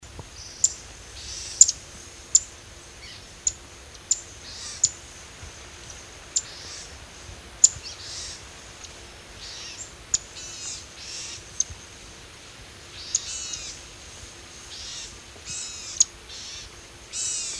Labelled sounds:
Tropical Parula (Setophaga pitiayumi)
- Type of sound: call
- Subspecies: pacifica
- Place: El Oro: El Cubo, Arenillas Ecological Reserve, Ecuador
- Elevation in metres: 30
- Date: 2002-08-03